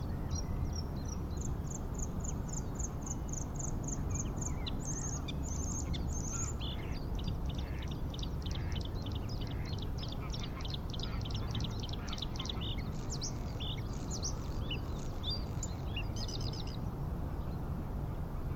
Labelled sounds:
Bluethroat (Luscinia svecica)
- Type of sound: song
- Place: Peine (near Ilsede), Niedersachsen, Germany
- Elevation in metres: 60
- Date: 2021-04-14 07:27